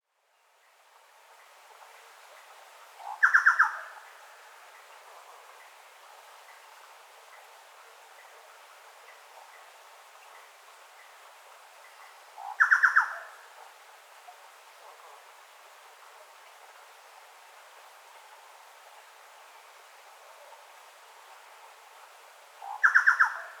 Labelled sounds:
Chucao Tapaculo (Scelorchilus rubecula)
- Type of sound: song
- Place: La Unión (near Hueicolla), Ranco, Los Ríos, Chile
- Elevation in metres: 90
- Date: 2019-11-02 07:00